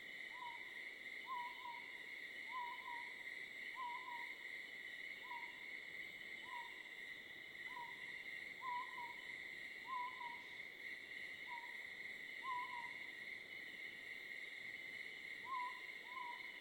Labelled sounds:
Sao Tome Scops Owl (Otus hartlaubi)